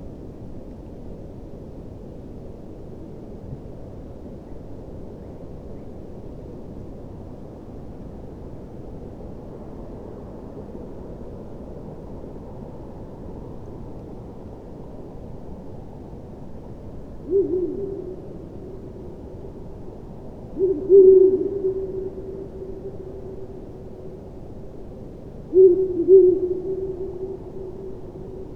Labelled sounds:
Ural Owl (Strix uralensis)
- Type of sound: song